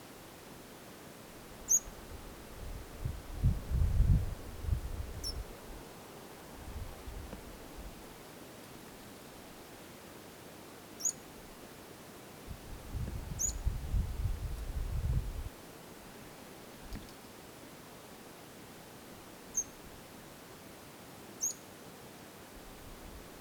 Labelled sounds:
Brown-capped Tit-Spinetail (Leptasthenura fuliginiceps)
- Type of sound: call
- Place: Reserva Provincial Divisadero Largo, Mendoza, Argentina
- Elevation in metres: 1020
- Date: 2024-03-28 16:00